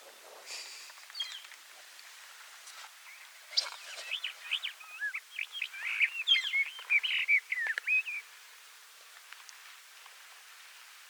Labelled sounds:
Grey Thrasher (Toxostoma cinereum)
- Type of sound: song